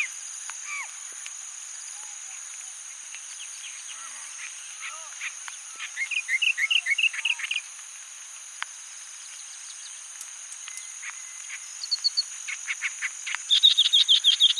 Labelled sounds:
Australian Reed Warbler (Acrocephalus australis)
- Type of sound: call